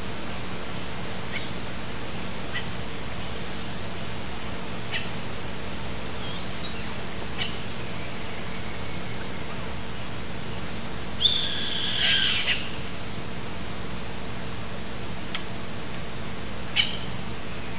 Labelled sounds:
Yellow-headed Caracara (Milvago chimachima)
- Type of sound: call